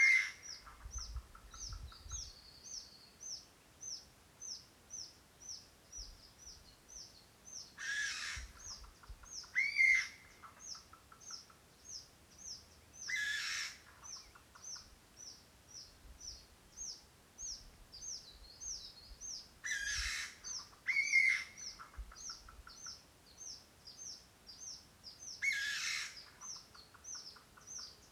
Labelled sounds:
Chinese Bamboo Partridge (Bambusicola thoracicus)